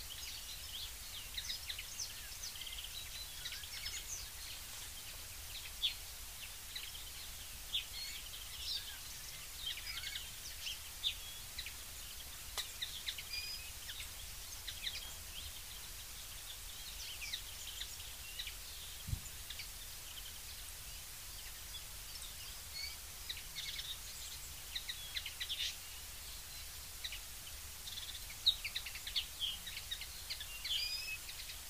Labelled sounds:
Common Linnet (Linaria cannabina)